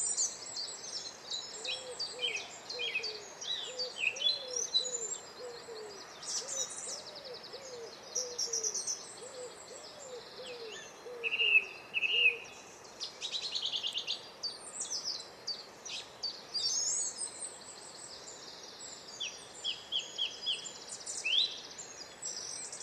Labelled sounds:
Song Thrush (Turdus philomelos)
- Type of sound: song